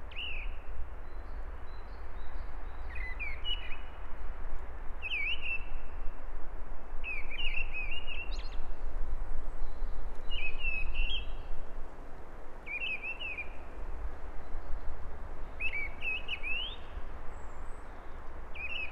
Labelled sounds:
Mistle Thrush (Turdus viscivorus)
- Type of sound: song